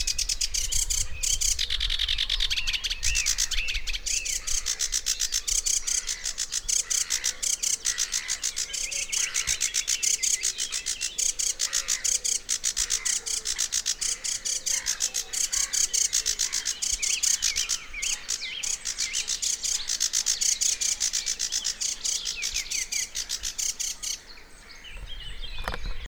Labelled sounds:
Sedge Warbler (Acrocephalus schoenobaenus)
- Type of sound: song